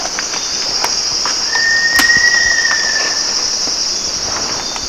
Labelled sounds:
Little Tinamou (Crypturellus soui)
- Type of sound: Song
- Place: Sacha Lodge, Rio Napo, Orellana, Ecuador
- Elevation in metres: 250
- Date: 1998-03-04